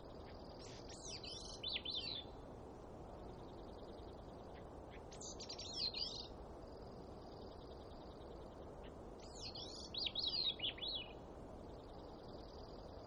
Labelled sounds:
Grey-cheeked Thrush (Catharus minimus)
- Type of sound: song